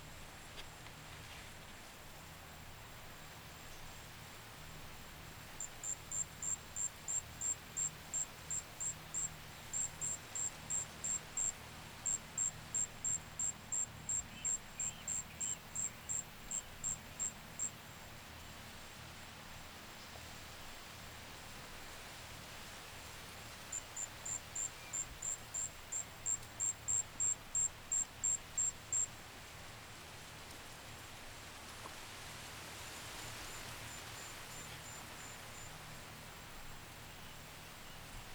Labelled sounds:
Reed Cricket (Natula averni)
- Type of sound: calling song